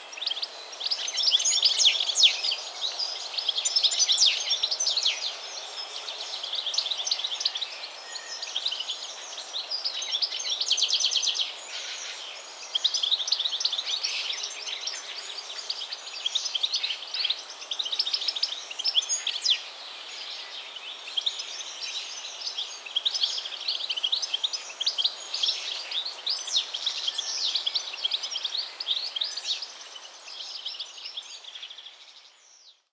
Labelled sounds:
European Goldfinch (Carduelis carduelis)